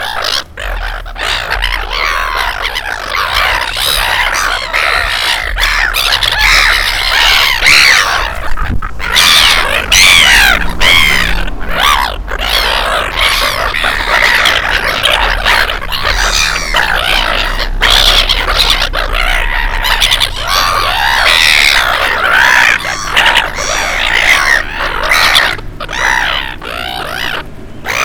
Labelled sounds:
Silver Gull (Chroicocephalus novaehollandiae)
- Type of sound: call
- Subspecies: scopulinus
- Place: Paraparaumu, Wellington, New Zealand
- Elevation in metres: 0
- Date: 2011-12-12 10:00
- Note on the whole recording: Recorded with Edirol R09 et Sennheiser ME66 - New Zealand, Paraparaumu Beach le 12 décembre 2012. Normalized with Audacity